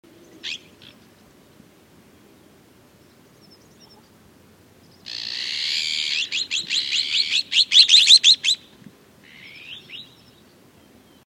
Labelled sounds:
Iberian Magpie (Cyanopica cooki)
- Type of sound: call
- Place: Torremocha, Cáceres, Spain
- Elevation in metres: 420
- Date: 2010-03-28 19:13
- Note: excited calls in an evening flock